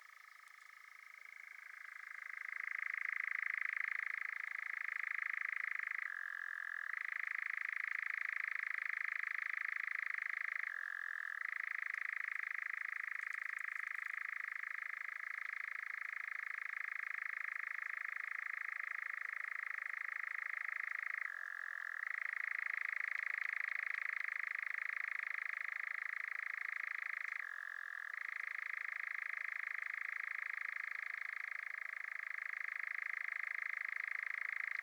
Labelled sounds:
European Nightjar (Caprimulgus europaeus)
- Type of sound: song
- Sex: male
- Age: adult
- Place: La Feuillée, Finistère, Bretagne, France
- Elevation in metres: 300
- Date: 2020-06-24 23:05